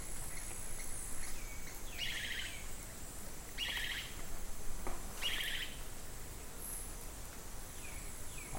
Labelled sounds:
Yellow-throated Flycatcher (Conopias parvus)
- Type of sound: song
- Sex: female, male
- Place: Estrada do Portão, Parque Nacional do Viruá, Caracaraí, Roraima, Brazil
- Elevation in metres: 90
- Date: 2015-07-14 10:00
- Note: in low stature woodland